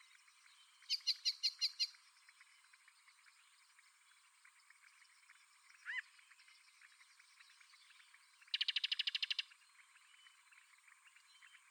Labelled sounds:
Yellow-breasted Chat (Icteria virens)
- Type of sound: song